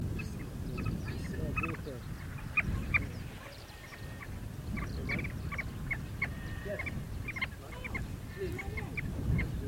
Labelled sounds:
Pallas's Sandgrouse (Syrrhaptes paradoxus)
- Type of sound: call, flight call
- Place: Baatsagaan, Bayankhongor, Mongolia
- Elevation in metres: 1300
- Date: 2017-05-26 09:00